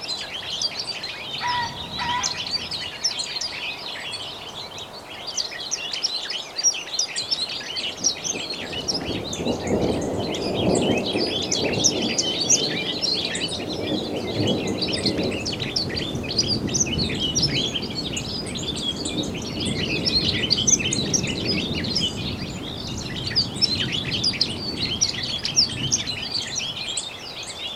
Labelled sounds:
Rustic Bunting (Emberiza rustica)
- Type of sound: song